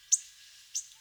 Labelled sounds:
Nashville Warbler (Leiothlypis ruficapilla)
- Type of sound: flight call
- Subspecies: ruficapilla
- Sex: male
- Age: adult
- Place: MEX, Oax, oaxaca Jardin Botanico, Mexico
- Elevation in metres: 1600
- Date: 2020-12-27 08:30
- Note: wildtronics mono amplified Tascam Dr05 Bird release and produce this song